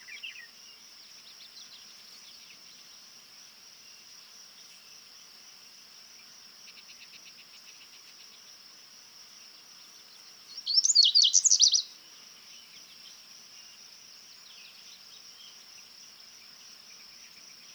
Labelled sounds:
Lazuli Bunting (Passerina amoena)
- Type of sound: song